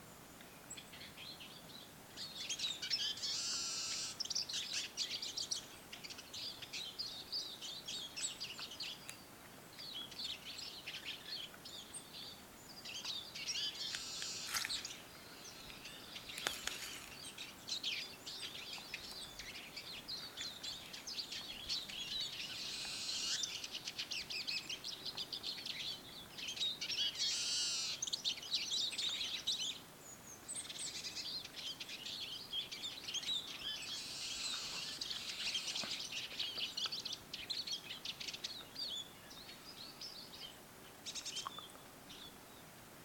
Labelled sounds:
Eurasian Siskin (Spinus spinus)
- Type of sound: call, subsong
- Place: Biebrza NP, Gmina Goniądz, Powiat moniecki, podlaskie, Poland
- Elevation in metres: 110
- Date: 2020-01-16 13:00
- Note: flock on alder